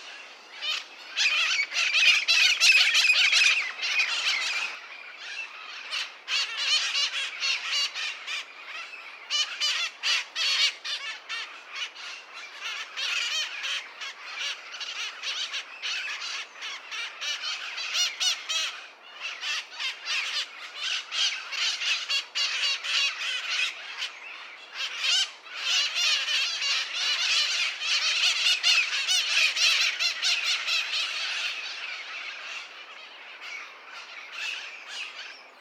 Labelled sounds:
Mitred Parakeet (Psittacara mitratus)